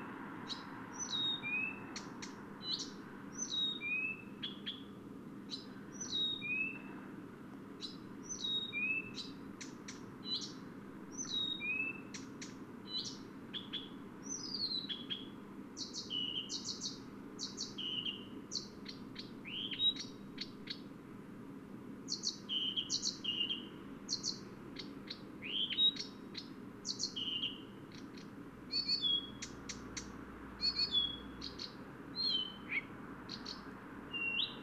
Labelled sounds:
Blyth's Reed Warbler (Acrocephalus dumetorum)
- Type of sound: song